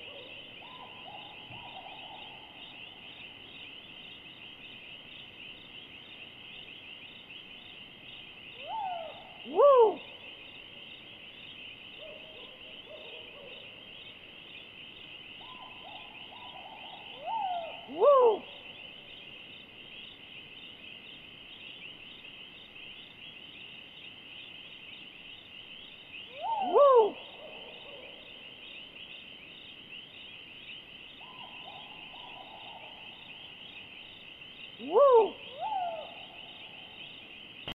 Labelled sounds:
African Wood Owl (Strix woodfordii)